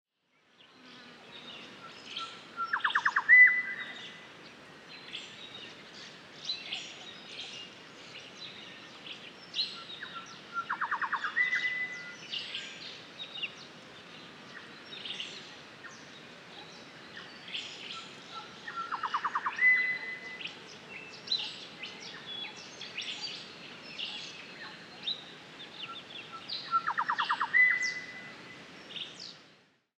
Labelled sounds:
Grey Shrikethrush (Colluricincla harmonica)
- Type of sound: song
- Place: Duck Creek, Bogan Shire Council, New South Wales, Australia
- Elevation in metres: 160
- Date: 2020-09-01 09:00